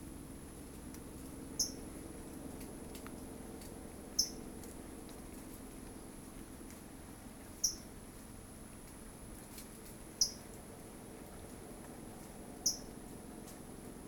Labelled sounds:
Flavescent Warbler (Myiothlypis flaveola)
- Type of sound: call, song
- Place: left bank of Rio Uraricuera, just east of BR-174, Roraima, Brazil
- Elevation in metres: 80
- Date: 2013-02-05 08:22
- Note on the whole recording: Distance to mic. 6m. Natural calls and one song phrase (at 0.25) given from ground, calls in contact with another individual c.20m away. Open understory of dry seasonally flooded dense thorny gallery forest. Some literature suggests this species does not occur in this region of Brasil